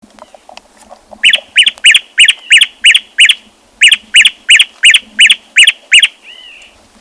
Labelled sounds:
Long-billed Wren (Cantorchilus longirostris)
- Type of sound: song
- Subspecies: bahiae
- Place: Inhambupe, Inhambupe, Bahia, Brazil
- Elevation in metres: 180
- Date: 2014-03-19 06:00
- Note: FCF0775 - Fonoteca Casa da Floresta